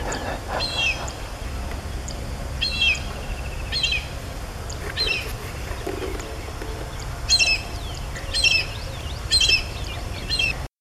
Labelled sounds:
Indian Grey Hornbill (Ocyceros birostris)
- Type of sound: call
- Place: Sultanpur Bird Sanctuary Fields, India
- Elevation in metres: 220
- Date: 2013-04-14 10:00